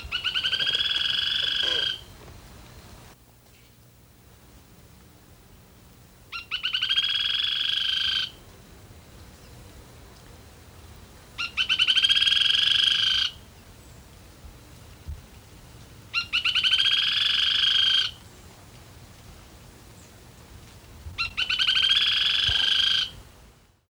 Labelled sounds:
Cinereous-breasted Spinetail (Synallaxis hypospodia)
- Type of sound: song